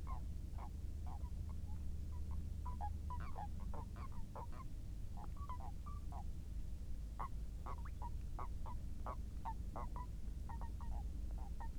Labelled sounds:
Common Toad (Bufo bufo)
- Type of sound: advertisement call